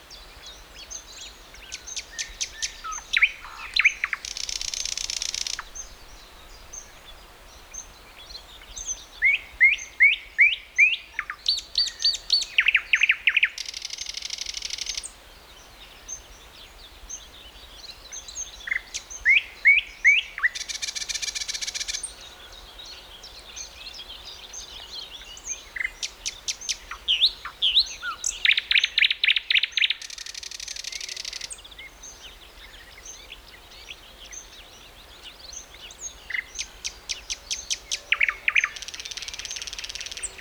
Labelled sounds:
Thrush Nightingale (Luscinia luscinia)
- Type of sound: song
- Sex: male
- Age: adult
- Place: Kolindbro Enge, Denmark
- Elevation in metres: 0
- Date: 2023-06-11 20:49